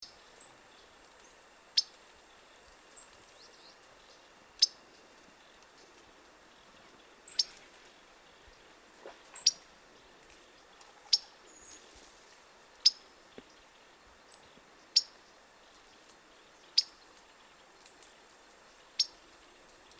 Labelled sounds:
Blue Grosbeak (Passerina caerulea)
- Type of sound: call
- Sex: female
- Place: Reserva Monte Mojino, Sonora, Mexico
- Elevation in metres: 320
- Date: 2013-12-18 17:30
- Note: Calling close to the Rio Cuchujaqui